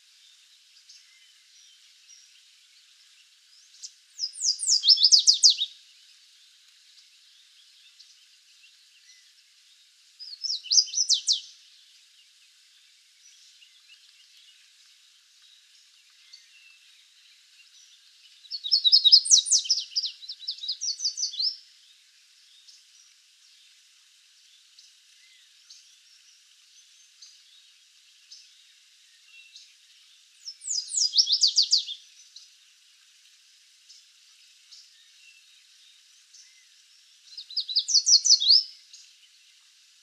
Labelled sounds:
American Yellow Warbler (Setophaga aestiva)
- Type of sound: song